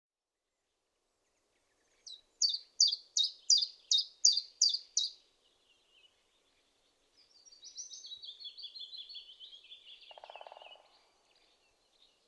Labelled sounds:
Common Chiffchaff (Phylloscopus collybita)
- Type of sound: song
- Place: Isklinten, Botsmark, Västerbotten, Sweden
- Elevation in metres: 260
- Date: 2024-05-03 08:38